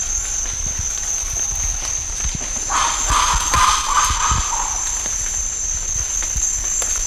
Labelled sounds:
Marail Guan (Penelope marail)
- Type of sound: call
- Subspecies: marail
- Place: km 88 area, Bolivar 100 -, Venezuela
- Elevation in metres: 200
- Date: 1994-10-22 06:30